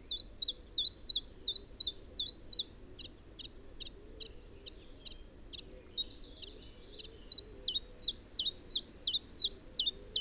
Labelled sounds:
Common Chiffchaff (Phylloscopus collybita)
- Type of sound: song